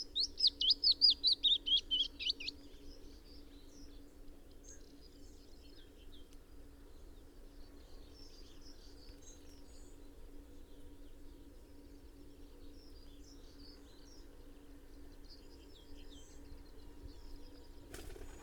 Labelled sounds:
Willow Warbler (Phylloscopus trochilus)
- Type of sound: song
- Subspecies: trochilus
- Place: Ryedale District (near Helperthorpe), North Yorkshire, England, United Kingdom
- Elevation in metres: 80
- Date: 2018-07-23 05:27